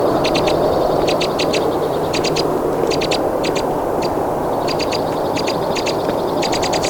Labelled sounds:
Two-barred Crossbill (Loxia leucoptera)
- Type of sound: call
- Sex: male
- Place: Enterprise Road, Stop 2, (near Lac la Hache), Cariboo, British Columbia, Canada
- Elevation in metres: 800
- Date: 2019-04-01 09:12
- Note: Calls heard in an area with extensive Douglas-firs. Equipment: Sony PCM-M10, Sennheiser ME62, and a Telinga 22 inch parabola hand-held